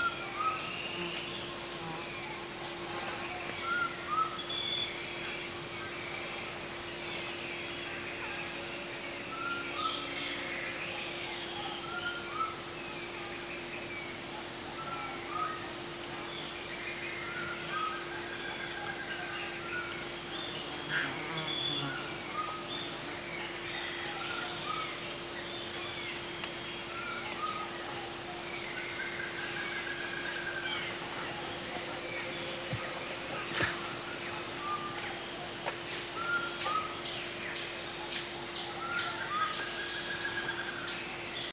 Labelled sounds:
Large-headed Flatbill (Ramphotrigon megacephalum)
- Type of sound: call